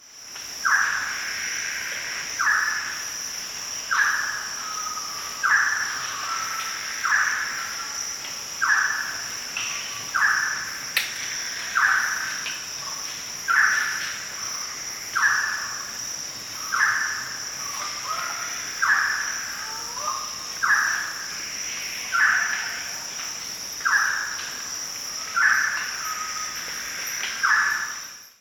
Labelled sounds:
Hornbill Friarbird (Philemon yorki)
- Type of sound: call
- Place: Daintree, Queensland, Australia
- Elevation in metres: 20
- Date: 2013-11-06 06:00
- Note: Pre-dawn calls